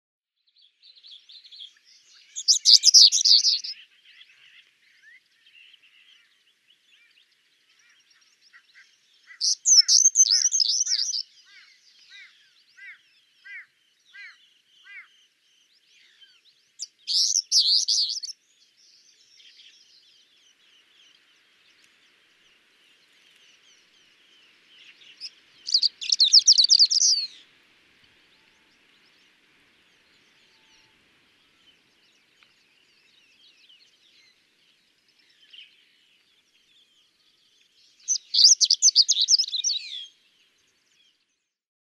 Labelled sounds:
Foxy Lark (Calendulauda alopex)
- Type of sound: song
- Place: Engikaret Lark plains woodland edge, Arusha, Tanzania
- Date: 2019-10-30 12:00